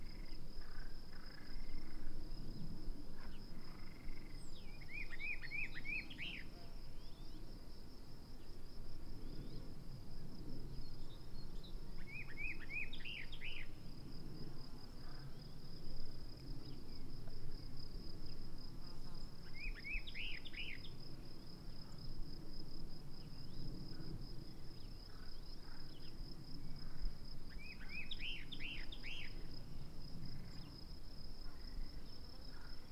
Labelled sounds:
Western Orphean Warbler (Curruca hortensis)
- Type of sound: call, song
- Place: Puig de Meià (near Vilanova de Meià), Lleida, Catalunya, Spain
- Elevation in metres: 950
- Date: 2019-05-26 14:00